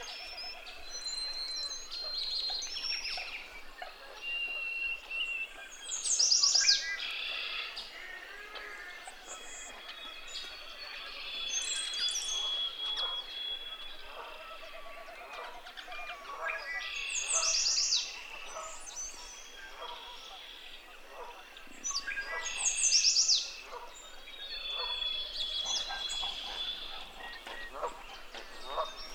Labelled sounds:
Harris's Sparrow (Zonotrichia querula)